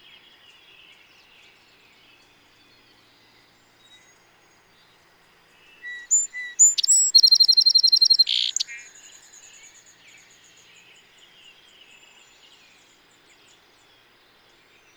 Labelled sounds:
Song Sparrow (Melospiza melodia)
- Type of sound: song